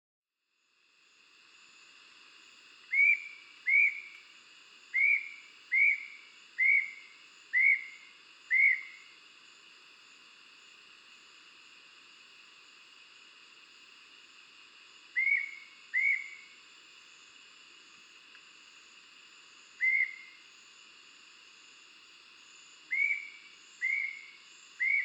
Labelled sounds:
White-fronted Manakin (Lepidothrix serena)